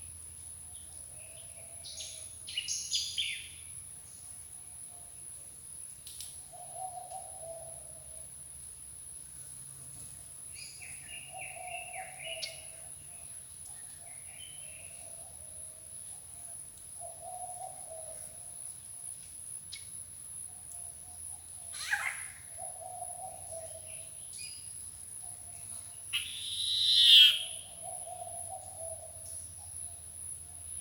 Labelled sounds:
Shining Flycatcher (Myiagra alecto)
- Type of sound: song